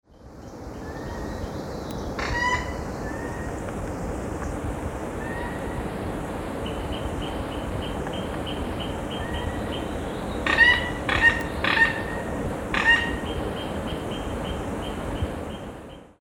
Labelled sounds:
Plate-billed Mountain Toucan (Andigena laminirostris)
- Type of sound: song
- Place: Carchi: El Corazón, Reserva Cerro Golondrinas, Ecuador
- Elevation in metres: 2100
- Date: 1996-05-27 7:00